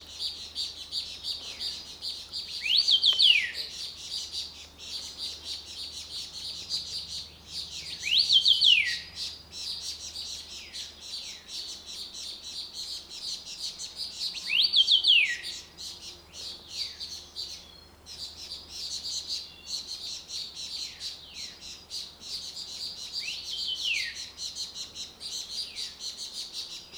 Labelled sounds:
White-eared Sibia (Heterophasia auricularis)
- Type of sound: song
- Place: Haiduan Township, Taitung County, Taiwan Province, Taiwan
- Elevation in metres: 2200
- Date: 2019-04-18 06:00